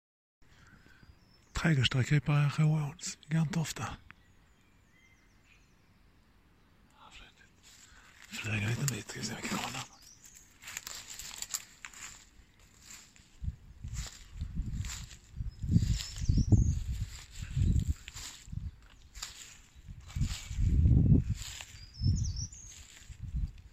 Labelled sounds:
Short-toed Treecreeper (Certhia brachydactyla)
- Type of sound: song
- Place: Helsingborg, Helsingborg, Skåne län, Sweden
- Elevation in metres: 20
- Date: 2019-04-06 11:30